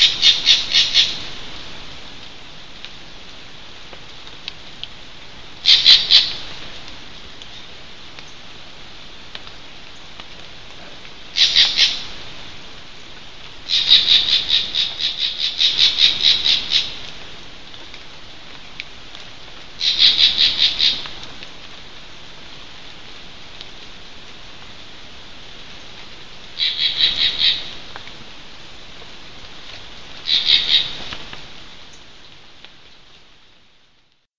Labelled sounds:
Inca Jay (Cyanocorax yncas)
- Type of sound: song